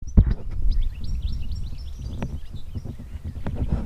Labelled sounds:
European Goldfinch (Carduelis carduelis)
- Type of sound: song
- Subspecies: parva
- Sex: male
- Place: lora del río, sevilla, andalucía, Spain
- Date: 2014-03-15